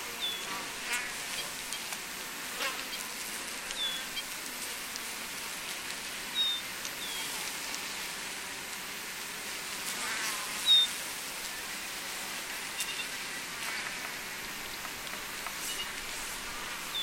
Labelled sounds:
Corsican Finch (Carduelis corsicana)
- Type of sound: call